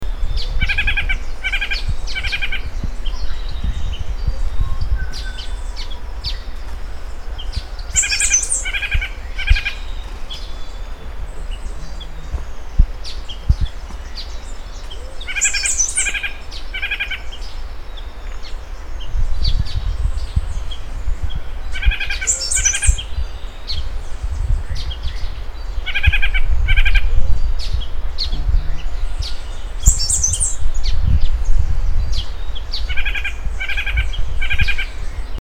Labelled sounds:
Santa Marta Foliage-gleaner (Clibanornis rufipectus)
- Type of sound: call
- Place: Minca, Magdalena, Colombia
- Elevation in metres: 700
- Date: 2008-02-02 06:05
- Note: This might be one of the many Santa Marta near-future splits -which, according to some, might account for nearly all endemic taxa that occur here!